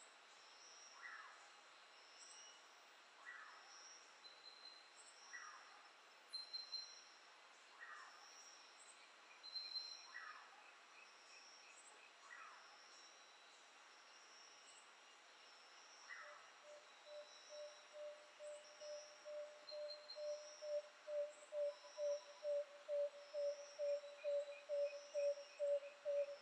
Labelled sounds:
Tawny-bellied Screech Owl (Megascops watsonii)
- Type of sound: song